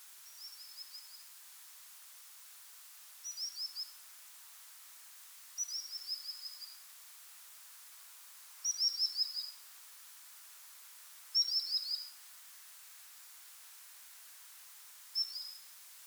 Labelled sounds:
Common Sandpiper (Actitis hypoleucos)
- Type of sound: nocturnal flight call